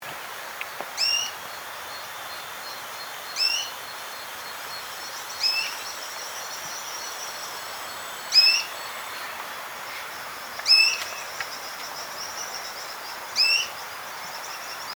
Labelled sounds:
Grey-crowned Flatbill (Tolmomyias poliocephalus)
- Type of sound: call
- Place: Cristalino Jungle Lodge-Limao, Alta Floresta, Mato Grosso, Brazil
- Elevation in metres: 240
- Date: 2018-08-07 09:00